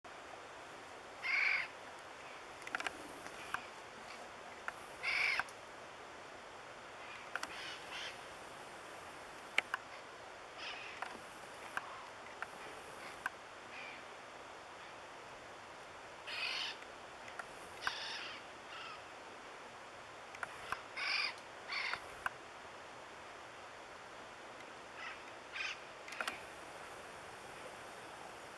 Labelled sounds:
Yellow-eared Parrot (Ognorhynchus icterotis)
- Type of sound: song
- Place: Murillo, Tolima, Colombia
- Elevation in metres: 3000
- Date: 2013-09-11 12:00
- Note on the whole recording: Group of 7 individuals foraging